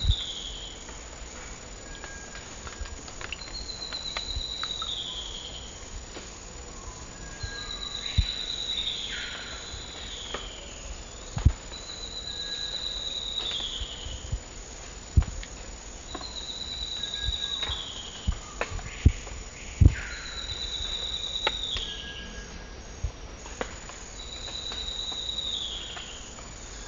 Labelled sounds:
Rufous-faced Antbird (Myrmelastes rufifacies)
- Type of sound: song